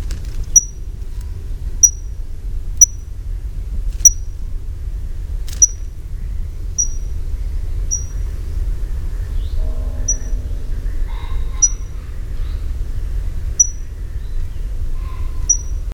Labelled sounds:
Pale-legged Leaf Warbler (Phylloscopus tenellipes)
- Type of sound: call